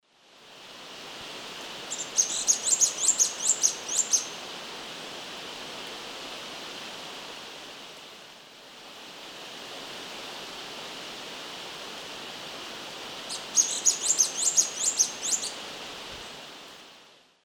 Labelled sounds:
Orange-crested Flycatcher (Myiophobus phoenicomitra)
- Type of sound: call, calls
- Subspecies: phoenicomitra
- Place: Zamora-Chinchipe: Río Bombuscaro, Ecuador
- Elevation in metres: 1000